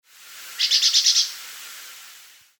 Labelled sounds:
Chestnut-bellied Euphonia (Euphonia pectoralis)
- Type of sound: call
- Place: Argentina Yacutinga Lodge, Misiones, Argentina
- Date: 2005-08-14